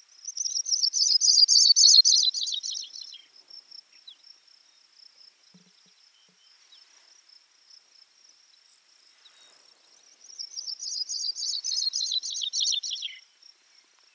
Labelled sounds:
Sprague's Pipit (Anthus spragueii)
- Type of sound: flight song